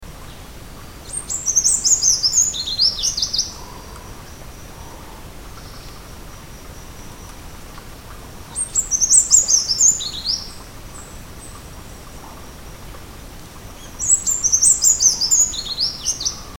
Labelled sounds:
Choco Vireo (Vireo masteri)
- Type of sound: call
- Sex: male
- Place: Cristal, Esmeraldas, Ecuador
- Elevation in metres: 1500
- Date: 2010-05-27 8:00
- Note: 3 song strofes